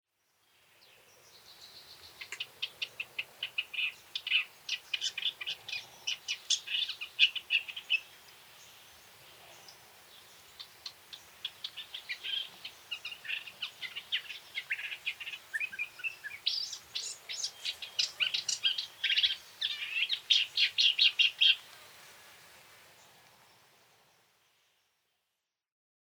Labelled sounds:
Thick-billed Warbler (Arundinax aedon)
- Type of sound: song
- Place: Beijing, Beijing Shi, China
- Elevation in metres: 40
- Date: 2019-05-23 08:00